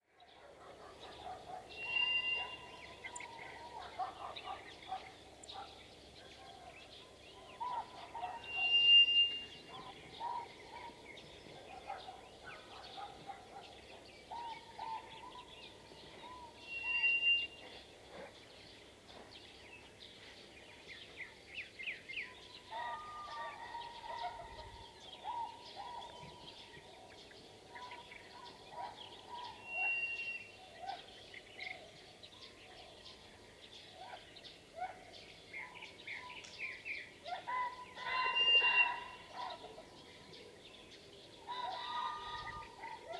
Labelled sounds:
White's Thrush (Zoothera aurea)
- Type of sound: song
- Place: Muraviovka Park, Russian Federation
- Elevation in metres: 120
- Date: 2016-05-09 04:15